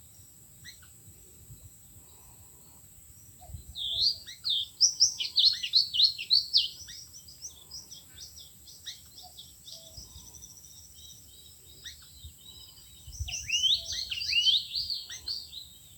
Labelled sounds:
White-browed Crake (Poliolimnas cinereus)
- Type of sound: call
- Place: Fogg Dam, Litchfield Municipality, Northern Territory, Australia
- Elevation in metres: 10
- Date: 2022-04-16 09:34